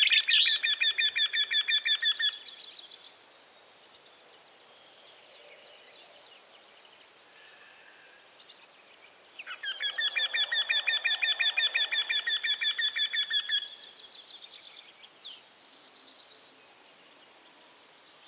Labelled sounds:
Eurasian Wryneck (Jynx torquilla)
- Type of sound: song